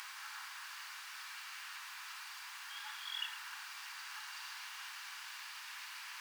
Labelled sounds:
Water Rail (Rallus aquaticus)
- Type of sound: flight call, nocturnal flight call
- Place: Aljarafe (near Sanlúcar la Mayor), Sevilla, Andalucía, Spain
- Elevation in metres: 140
- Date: 2023-06-09 01:45
- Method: in the hand